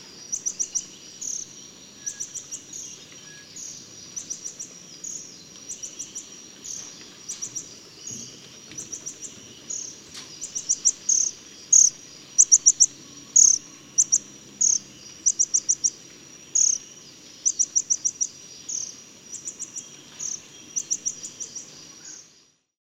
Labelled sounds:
Van Hasselt's Sunbird (Leptocoma brasiliana)
- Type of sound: song